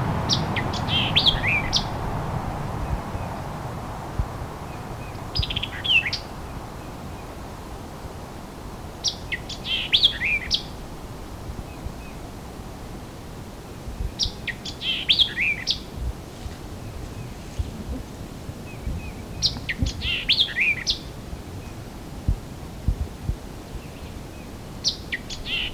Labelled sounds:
White-eyed Vireo (Vireo griseus)
- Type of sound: song